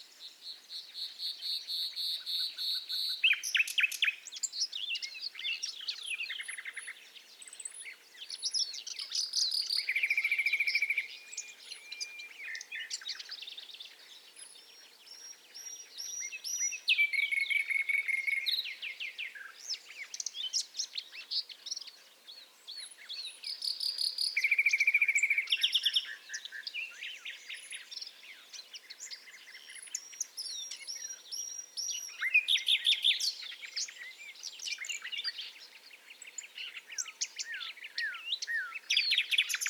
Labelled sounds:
Common Nightingale (Luscinia megarhynchos)
- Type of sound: song